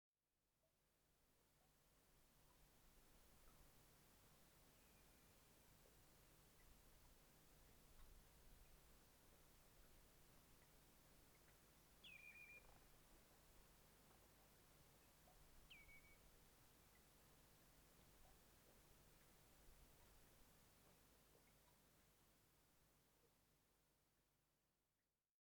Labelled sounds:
Common Redshank (Tringa totanus)
- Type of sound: nocturnal flight call
- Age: adult
- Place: Rùm, Highland Council, Scotland, United Kingdom
- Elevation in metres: 10
- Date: 2022-04-16 03:29